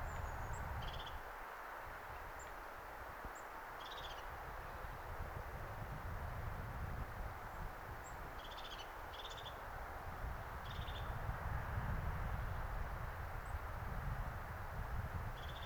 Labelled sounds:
European Crested Tit (Lophophanes cristatus)
- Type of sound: call